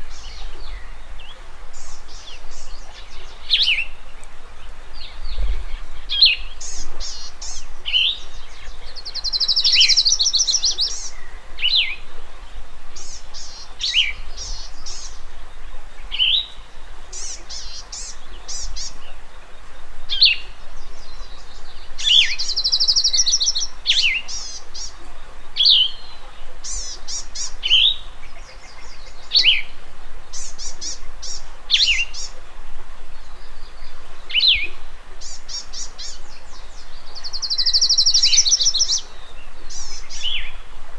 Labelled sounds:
Lucy's Warbler (Leiothlypis luciae)
- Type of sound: song